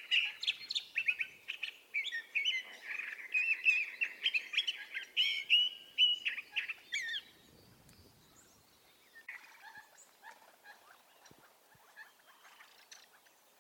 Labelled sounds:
Curve-billed Thrasher (Toxostoma curvirostre)
- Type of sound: song